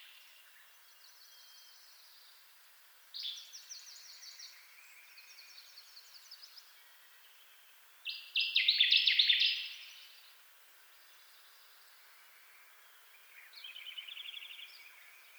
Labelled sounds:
Connecticut Warbler (Oporornis agilis)
- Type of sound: song